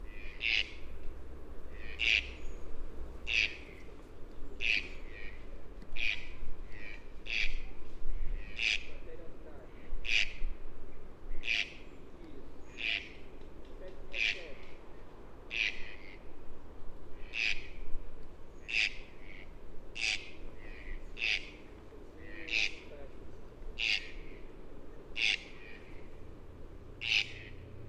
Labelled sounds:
Green-billed Toucan (Ramphastos dicolorus)
- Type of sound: call
- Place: Itatiaia National Park (near Itatiaia), Itamonte, Minas Gerais, Brazil
- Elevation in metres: 2000
- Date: 2018-07-07 12:30